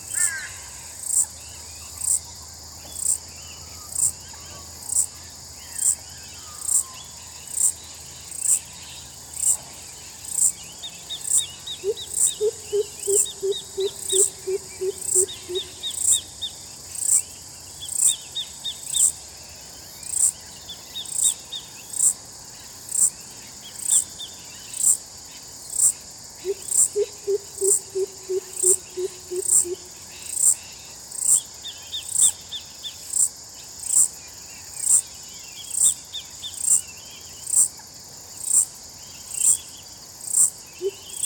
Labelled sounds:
Pheasant Coucal (Centropus phasianinus)
- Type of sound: call